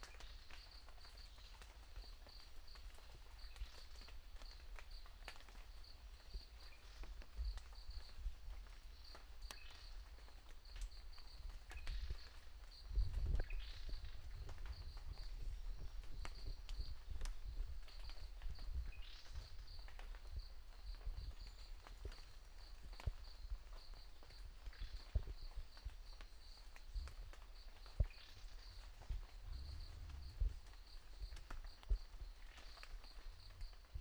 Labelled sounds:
Grey-breasted Wood Wren (Henicorhina leucophrys)
- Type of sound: alarm call